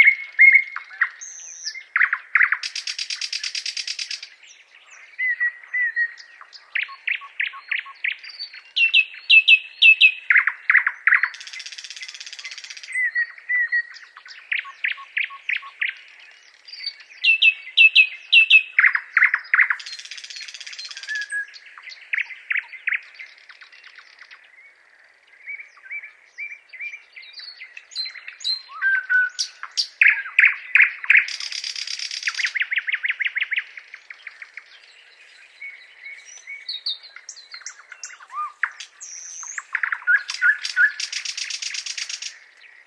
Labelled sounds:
Thrush Nightingale (Luscinia luscinia)
- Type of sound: song